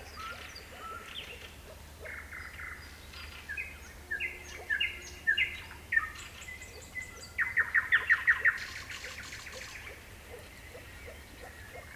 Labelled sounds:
Thrush Nightingale (Luscinia luscinia)